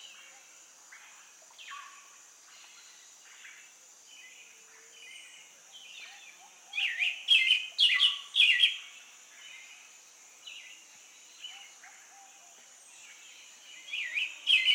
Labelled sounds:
Black-billed Thrush (Turdus ignobilis)